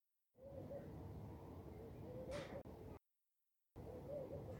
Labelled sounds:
Laughing Dove (Spilopelia senegalensis)
- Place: Mount Hawthorn, City of Vincent, Western Australia, Australia
- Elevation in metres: 30
- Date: 2020-09-13 08:00
- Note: Recording slightly modified to remove some background noise. Bird seen, in flight then later landed (was recorded at the point after it landed). Weather conditions very good, minimal cloud cover (<5%) and sunny